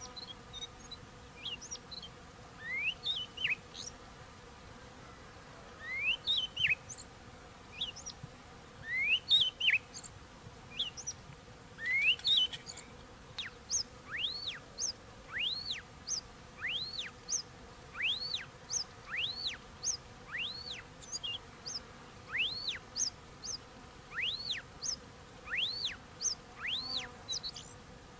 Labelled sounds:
Chiguanco Thrush (Turdus chiguanco)
- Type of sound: song